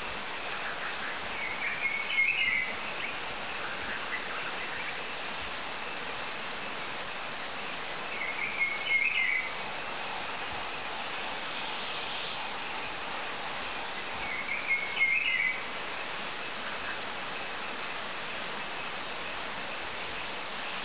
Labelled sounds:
Dapple-throat (Arcanator orostruthus)
- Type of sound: song